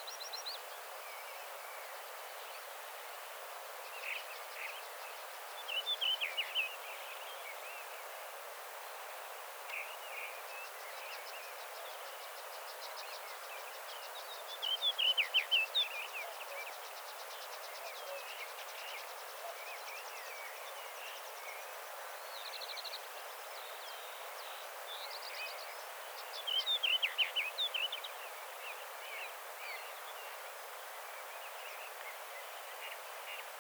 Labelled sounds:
Common Rock Thrush (Monticola saxatilis)
- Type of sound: song